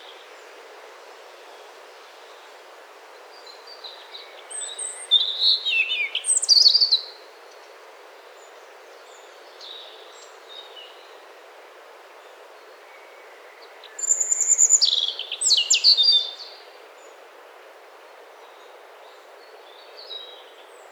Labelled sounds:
European Robin (Erithacus rubecula)
- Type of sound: song